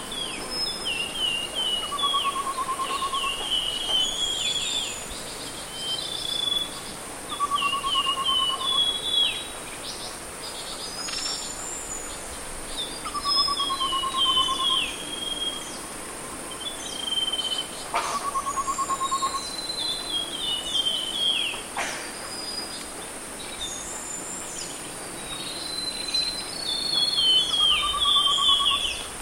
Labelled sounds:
Crescent-chested Babbler (Cyanoderma melanothorax)
- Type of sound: song
- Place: Cibodas Botanical Gardens, Java, Indonesia
- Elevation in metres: 1100
- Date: 2014-10-02 11:00